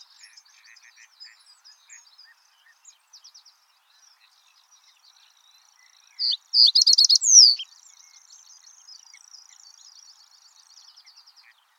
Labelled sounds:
Common Reed Bunting (Emberiza schoeniclus)
- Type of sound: song